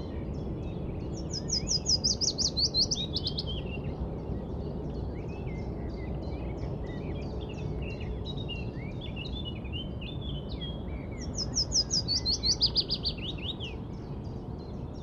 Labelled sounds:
Willow Warbler (Phylloscopus trochilus)
- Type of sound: song